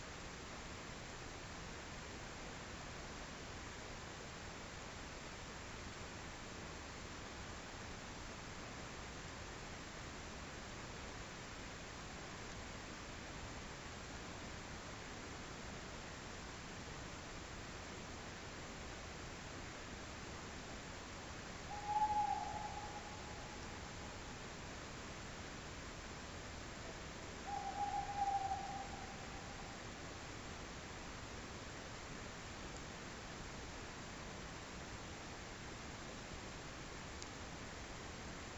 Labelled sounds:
Tawny Owl (Strix aluco)
- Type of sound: song